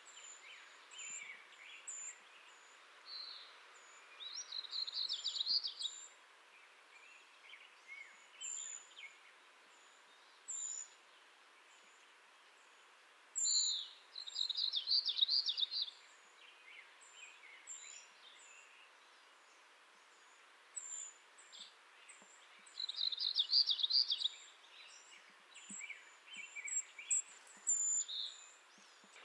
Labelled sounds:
Brown Creeper (Certhia americana)
- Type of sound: call